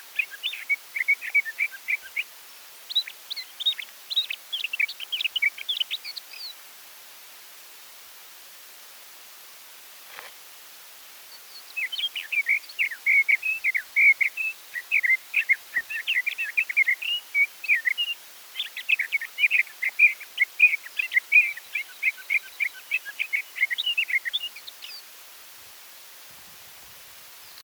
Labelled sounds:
Sage Thrasher (Oreoscoptes montanus)
- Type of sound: song